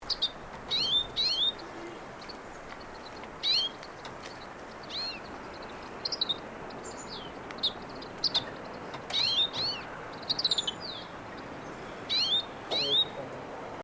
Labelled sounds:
Yellow-breasted Greenfinch (Chloris spinoides)
- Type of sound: song
- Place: Dirang, Arunachal Pradesh, India
- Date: 2009-02-12